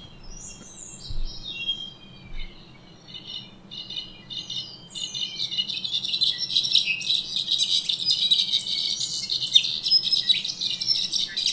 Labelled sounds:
Brown-backed Solitaire (Myadestes occidentalis)
- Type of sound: song